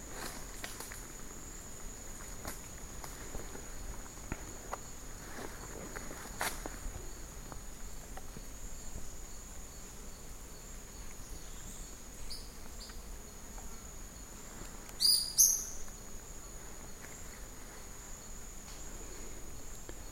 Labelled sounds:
Yellow-olive Flatbill (Tolmomyias sulphurescens)
- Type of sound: song